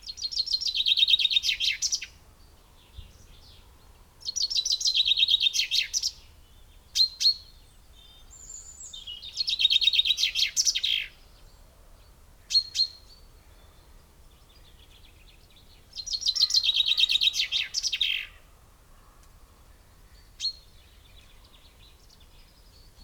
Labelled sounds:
Common Chaffinch (Fringilla coelebs)